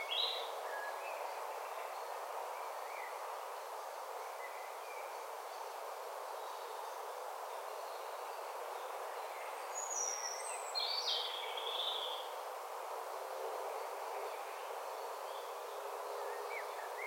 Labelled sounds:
European Robin (Erithacus rubecula)
- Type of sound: song